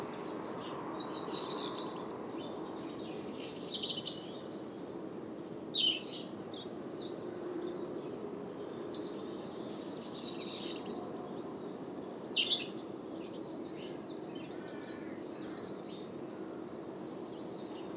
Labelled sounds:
Black Redstart (Phoenicurus ochruros)
- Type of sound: song
- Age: adult
- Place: Arrondissement de Bernay (near Saint-Sulpice-de-Grimbouville), Eure, Normandie, France
- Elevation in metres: 20
- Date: 2023-10-02 09:28
- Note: Mixed with Erithacus rubecula